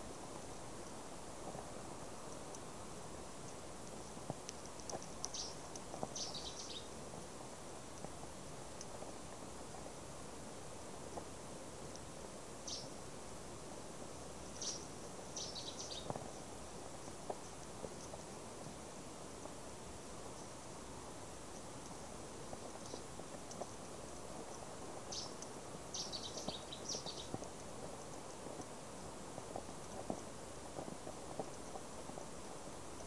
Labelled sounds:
Cetti's Warbler (Cettia cetti)
- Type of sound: song